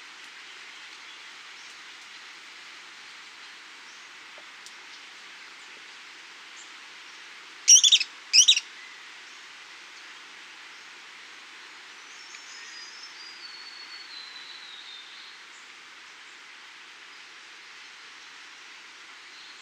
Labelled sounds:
Serra do Mar Tyrannulet (Phylloscartes difficilis)
- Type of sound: song